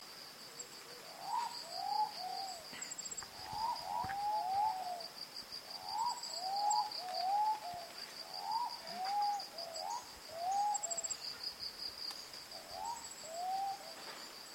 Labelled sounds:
Timor Cuckoo-Dove (Macropygia magna)
- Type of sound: song
- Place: Mount Wasbila, Pantar Island, Indonesia
- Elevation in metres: 400
- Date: 2009-12-11 08:00
- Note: 2 birds, See: Trainor, C. R., Verbelen, P, and Johnstone, R. E. (2012). The avifauna of Alor and Pantar, Lesser Sundas, Indonesia. Forktail – Journal of Asian Ornithology 28: 53-68